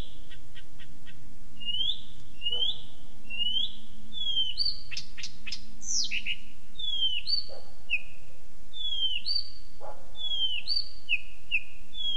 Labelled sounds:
Blyth's Reed Warbler (Acrocephalus dumetorum)
- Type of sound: song